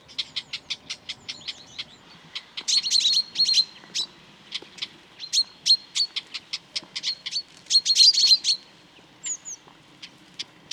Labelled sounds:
Red-backed Shrike (Lanius collurio)
- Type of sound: alarm call, call
- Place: Les Bréviaires, Yvelines, Île-de-France, France
- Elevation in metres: 170
- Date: 2019-08-03 06:30